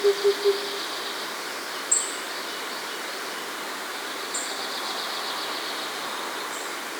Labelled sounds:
Yellow-browed Bunting (Emberiza chrysophrys)
- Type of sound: flight call
- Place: Road to Teplie Ozera, Irkutsk Oblast, Russian Federation
- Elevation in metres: 480
- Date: 2019-06-21 05:00